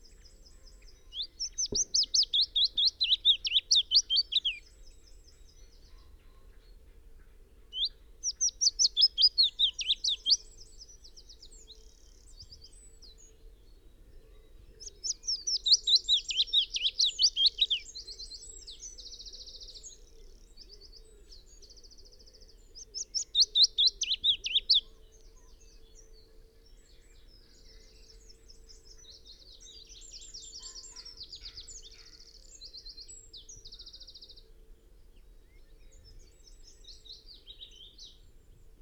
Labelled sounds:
Willow Warbler (Phylloscopus trochilus)
- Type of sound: song